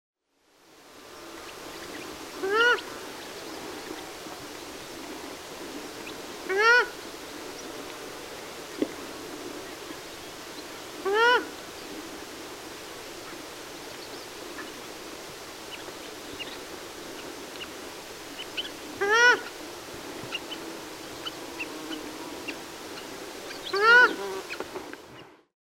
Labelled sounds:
Ruddy Shelduck (Tadorna ferruginea)
- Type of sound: call
- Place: Sanetti Plateau, Bale mountains, Ethiopia
- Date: 2015-12-10 8:00